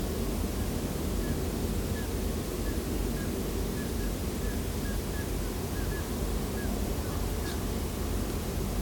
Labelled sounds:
Common Scoter (Melanitta nigra)
- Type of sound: nocturnal flight call
- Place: Great Britain (near Shirley), West Midlands, England, United Kingdom
- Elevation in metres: 130
- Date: 2020-04-12 00:30
- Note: No modifications made to recording which was made during a night time recording session from a suburban housing estate in West Midlands County UK